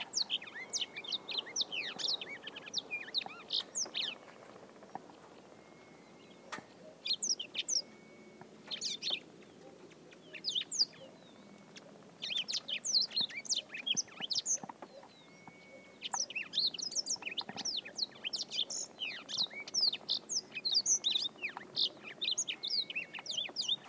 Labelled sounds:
Black-throated Canary (Crithagra atrogularis)
- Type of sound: song
- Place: Klerksdorp, Southern DC, North West, South Africa
- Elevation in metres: 1500
- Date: 2018-09-04 08:30